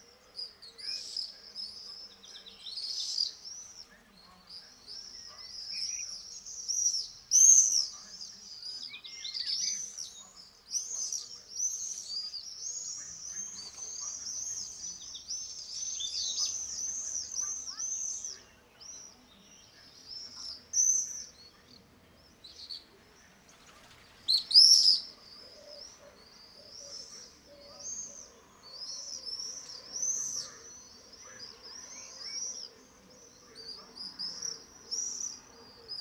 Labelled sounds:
Common Swift (Apus apus)
- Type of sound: flight call